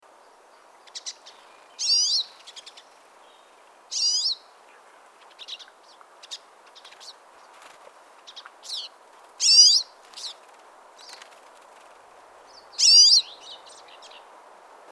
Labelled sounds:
Pine Siskin (Spinus pinus)
- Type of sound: call
- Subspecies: pinus
- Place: Keenes Horse Camp/ Muddy Meadows Area, Skamania County, Washington, United States
- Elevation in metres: 1300
- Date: 2015-06-17 12:20